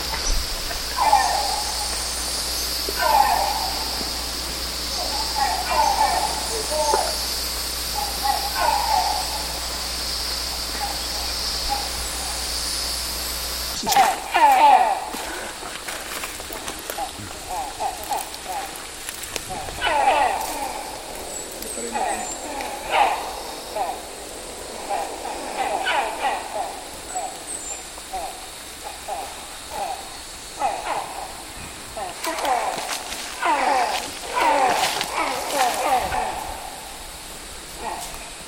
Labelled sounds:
Rufous Hornbill (Buceros hydrocorax)
- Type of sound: call
- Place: PICOP, Bislig, Mindanao, Philippines
- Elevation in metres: 160
- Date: 2015-01-23 16:00